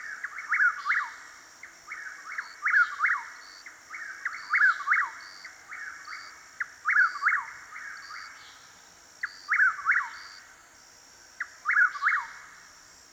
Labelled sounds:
Chuck-will's-widow (Antrostomus carolinensis)
- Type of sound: song